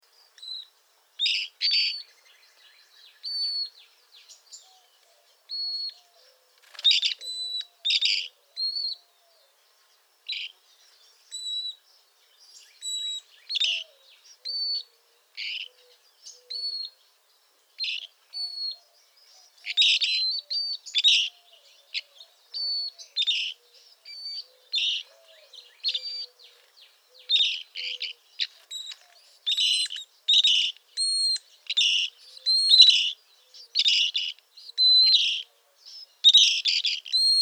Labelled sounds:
Northern Beardless Tyrannulet (Camptostoma imberbe)
- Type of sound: begging call, call
- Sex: male, uncertain
- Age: adult, juvenile
- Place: Portal, Arizona, United States
- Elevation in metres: 1400
- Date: 2020-07-17 17:26
- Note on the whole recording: burry calls of attending adult while foraging and high begging calls of fledged juvenile; interval altered at 1:42, 2:57, and 5:09